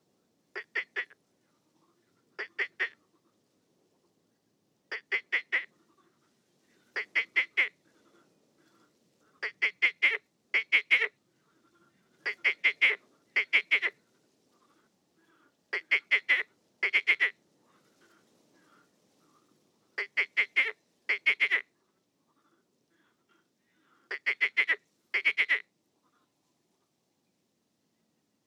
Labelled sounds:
Balkan frog (Pelophylax kurtmuelleri)
- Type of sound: advertisement call